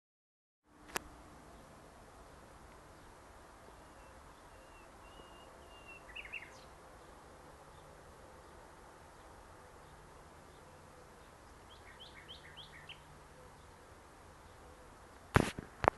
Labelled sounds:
Common Nightingale (Luscinia megarhynchos)
- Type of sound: song
- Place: Penina, Portimão, Faro, Portugal
- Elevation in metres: 0
- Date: 2017-04-11 16:35